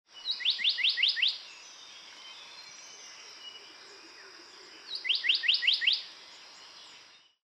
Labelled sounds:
Black-naped Monarch (Hypothymis azurea)
- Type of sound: song
- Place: Kudawa area, Sri Lanka
- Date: 2016-03-31 6:00